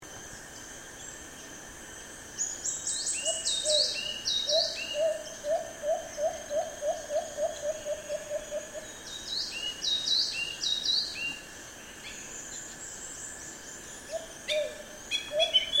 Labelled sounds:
White-eared Brown Dove (Phapitreron leucotis)
- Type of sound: song
- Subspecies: nigrorum
- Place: Negros; Mt. Canlaon, Philippines
- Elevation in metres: 900
- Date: 2010-05-05